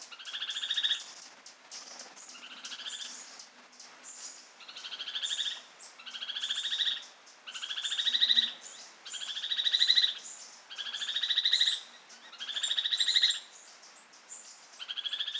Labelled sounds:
Perija Tapaculo (Scytalopus perijanus)
- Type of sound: song
- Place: Below Mashiramo, Cesar, Colombia
- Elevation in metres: 2300
- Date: 2022-11-13 08:45